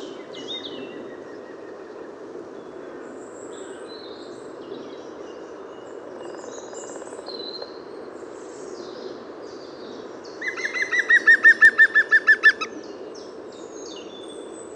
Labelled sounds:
European Green Woodpecker (Picus viridis)
- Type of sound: song